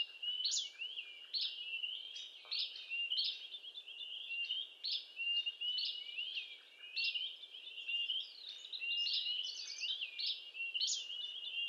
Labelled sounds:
Buff-breasted Flycatcher (Empidonax fulvifrons)
- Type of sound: dawn song